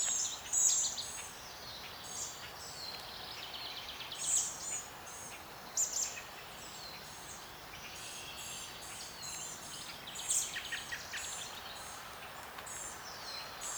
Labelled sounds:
Blue-grey Gnatcatcher (Polioptila caerulea)
- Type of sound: call
- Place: West Chicago Prairie Forest Preserve, DuPage County, Illinois, United States
- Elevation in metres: 220
- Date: 2020-07-08 06:20